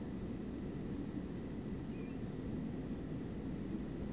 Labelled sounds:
European Golden Plover (Pluvialis apricaria)
- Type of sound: nocturnal flight call
- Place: Cimetière du Père Lachaise, France
- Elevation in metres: 90
- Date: 2024-03-19 22:40